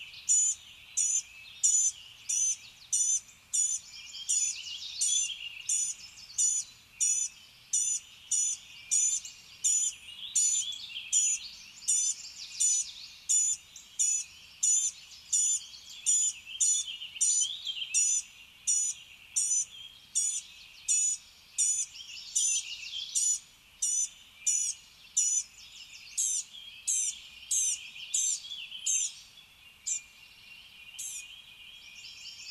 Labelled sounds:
Blue-grey Gnatcatcher (Polioptila caerulea)
- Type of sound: song